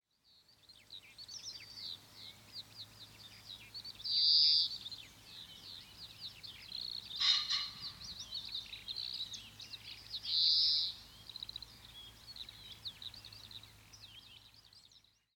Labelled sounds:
Common Pheasant (Phasianus colchicus)
- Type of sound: song
- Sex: male
- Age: adult
- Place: Bro, Upplands-Bro Municipality, Stockholms län, Sweden
- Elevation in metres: 10
- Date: 2022-05-01 11:00
- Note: Breeding territory, male in display